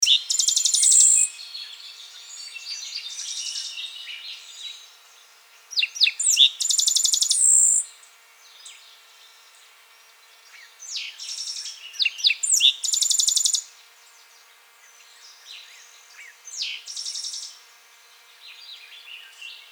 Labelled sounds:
Collared Towhee (Pipilo ocai)
- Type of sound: song
- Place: NE slope Volcan de Fuego, Jalisco, Mexico
- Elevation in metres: 2000
- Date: 2015-04-05 13:23